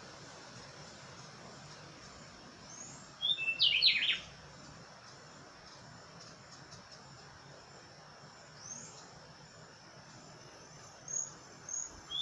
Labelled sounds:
Rufous-breasted Wren (Pheugopedius rutilus)
- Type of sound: song